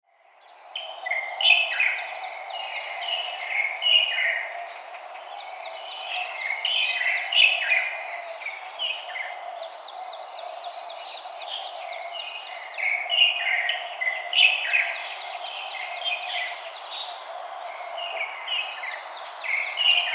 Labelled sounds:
Japanese Tit (Parus minor)
- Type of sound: song
- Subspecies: minor
- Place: Tianlin Community, Shanghai, China
- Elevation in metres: 10
- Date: 2022-03-11 06:00
- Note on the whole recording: TASCAM DR-44WL as a birdsong monitor